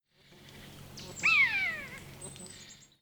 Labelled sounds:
Common Buzzard (Buteo buteo)
- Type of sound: flight call
- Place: Roussayrolles, Tarn, Occitanie, France
- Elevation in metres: 440
- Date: 2017-03-11 13:20